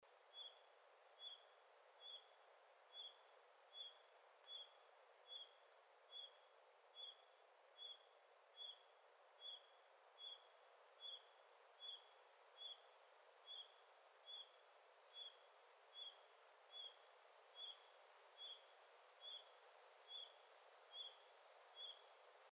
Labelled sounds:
Red-breasted Flycatcher (Ficedula parva)
- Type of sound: call
- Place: Grzedy, NP Bierbza, Poland
- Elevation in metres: 100
- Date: 2009-07-27 08:45